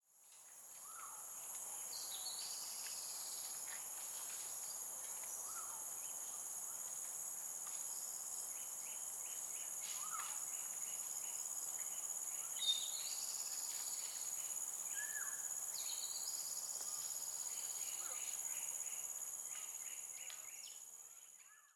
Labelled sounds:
Violet Cuckoo (Chrysococcyx xanthorhynchus)
- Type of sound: song
- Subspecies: xanthorhynchus
- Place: Dairy Farm Nature Park, Singapore
- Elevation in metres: 40
- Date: 2023-07-28 09:00